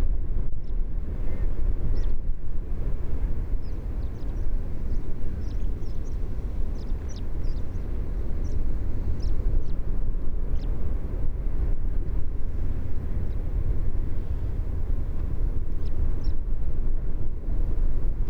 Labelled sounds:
Horned Lark (Eremophila alpestris)
- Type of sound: call
- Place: Oostvoorne, Voorne aan Zee, Zuid-Holland, Netherlands
- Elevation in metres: 10
- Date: 2024-01-13 09:30